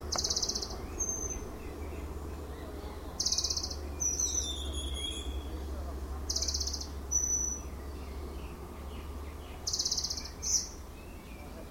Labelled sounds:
Ultramarine Flycatcher (Ficedula superciliaris)
- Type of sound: call
- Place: Zhemgang, Bhutan
- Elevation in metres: 1900
- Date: 2016-04-08 07:30